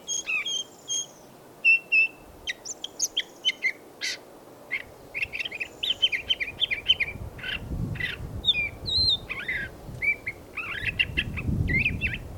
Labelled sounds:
Crissal Thrasher (Toxostoma crissale)
- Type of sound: song